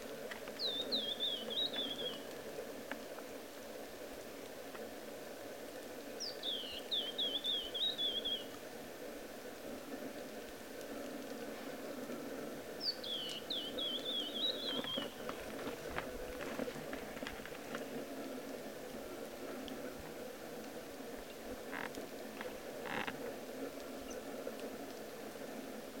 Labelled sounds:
Jerdon's Babbler (Chrysomma altirostre)
- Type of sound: call
- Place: Kumguri, Barpeta, Assam, India
- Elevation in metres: 60
- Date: 2017-01-29 10:26